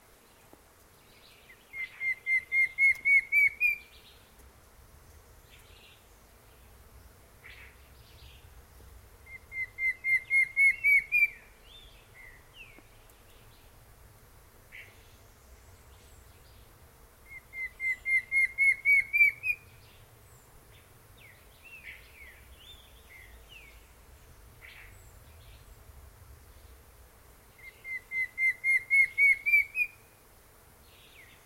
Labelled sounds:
Speckle-breasted Antpitta (Cryptopezus nattereri)
- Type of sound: song
- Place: KM85.3, RS-020 highway, near Sao Francisco do Paula, Rio Grande do Sul, Brazil
- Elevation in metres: 900
- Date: 2012-01-17 11:08
- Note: After playback. Distance to mic. 3m. Seen briefly on/very near ground